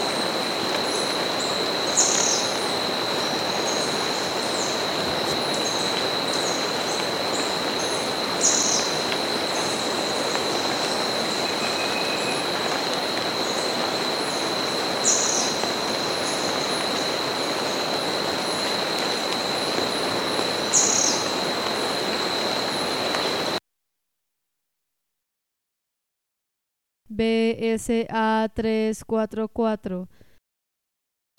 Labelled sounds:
Cinnamon Flycatcher (Pyrrhomyias cinnamomeus)